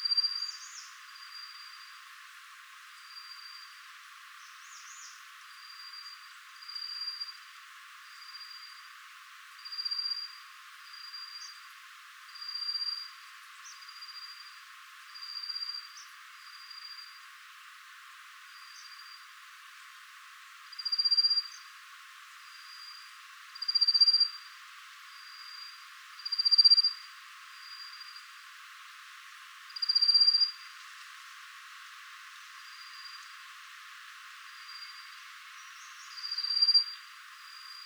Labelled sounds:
Rufous-faced Warbler (Abroscopus albogularis)
- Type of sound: song